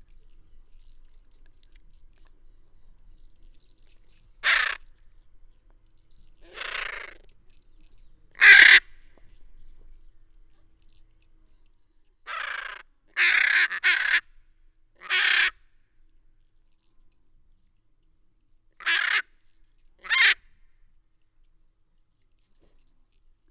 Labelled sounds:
Hyacinth Macaw (Anodorhynchus hyacinthinus)
- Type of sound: call